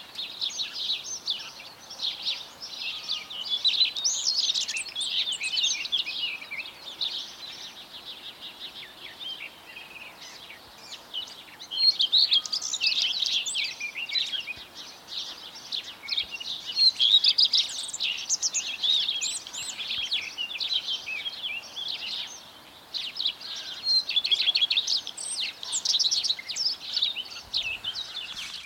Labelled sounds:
Common Redstart (Phoenicurus phoenicurus)
- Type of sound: song